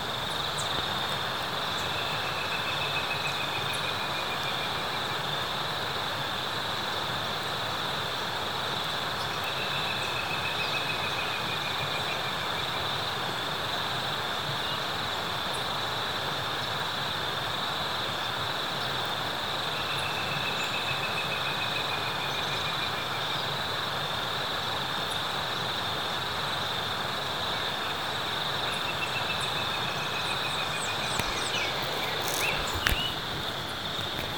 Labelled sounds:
Western Fire-eye (Pyriglena maura)
- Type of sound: song
- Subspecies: castanoptera
- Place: Quebrada North of El Progreso, Chinchipe, Provincia de Zamora Chinchipe, Ecuador
- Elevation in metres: 1200
- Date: 2019-07-05 08:00